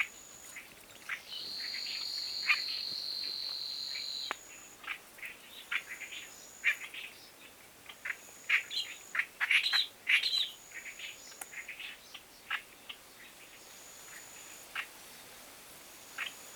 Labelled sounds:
Clamorous Reed Warbler (Acrocephalus stentoreus)